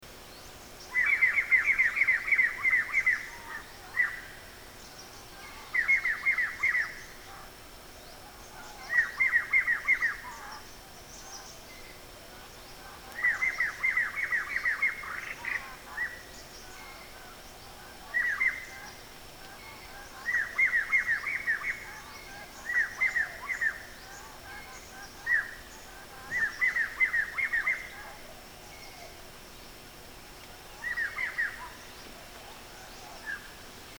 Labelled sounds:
White-crested Laughingthrush (Garrulax leucolophus)
- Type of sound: call
- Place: Andong Bor Community Forest, Oddar Meanchey Province, Cambodia
- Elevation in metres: 65
- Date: 2010-11-08 09:00